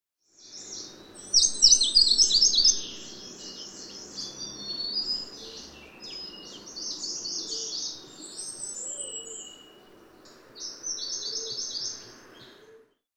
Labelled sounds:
Grey-cheeked Warbler (Phylloscopus poliogenys)
- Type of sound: song
- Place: Shilong - Cherrapunjee rd, Meghalaya, India
- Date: 2018-03-27 09:00